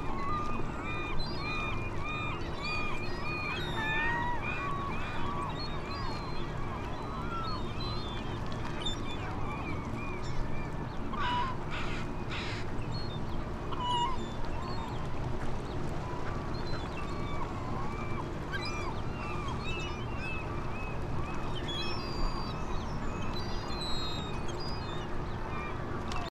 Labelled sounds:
Short-billed Gull (Larus brachyrhynchus)
- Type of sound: call